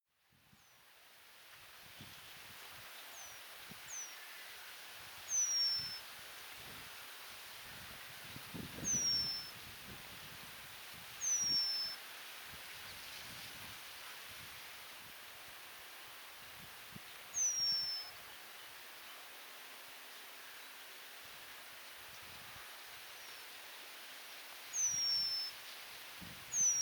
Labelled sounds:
Eurasian Penduline Tit (Remiz pendulinus)
- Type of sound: call
- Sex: male
- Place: Tiszabő, Törökszentmiklós District, Jász-Nagykun-Szolnok, Hungary
- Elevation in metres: 90
- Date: 2021-07-09 5:25